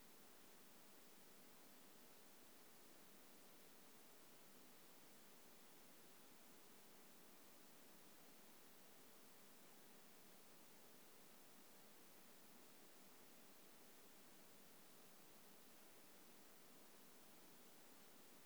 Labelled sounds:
Zulpha perlaria
- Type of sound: calling song